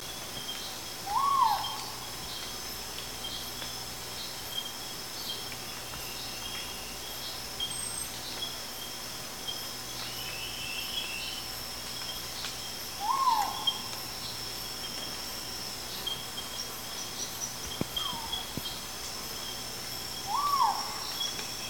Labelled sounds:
Spectacled Owl (Pulsatrix perspicillata)
- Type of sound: call
- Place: Lower Rio Caura area, Bolivar, Venezuela
- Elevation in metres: 50
- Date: 1990-12-28 05:30
- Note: ID certainty 80%. (Archiv. tape 1 side B track 6 seq. A)